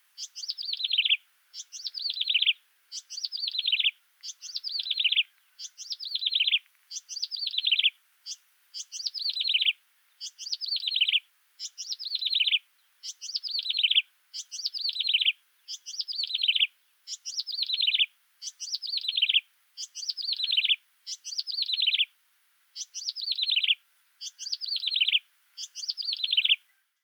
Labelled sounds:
Yellow-bellied Prinia (Prinia flaviventris)